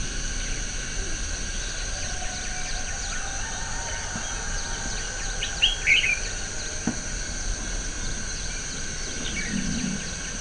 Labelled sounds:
Red-whiskered Bulbul (Pycnonotus jocosus)
- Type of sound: call
- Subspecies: jocosus
- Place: Nonggang Natural Reserve, Guangxi, China
- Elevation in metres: 240
- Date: 2017-05-06 07:30
- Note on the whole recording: Three different birds in farmland